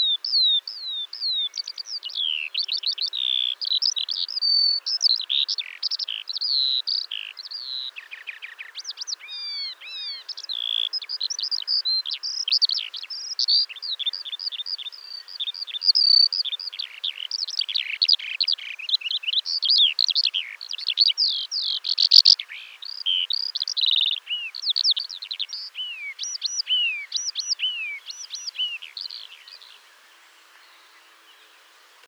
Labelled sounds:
Eurasian Skylark (Alauda arvensis)
- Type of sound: song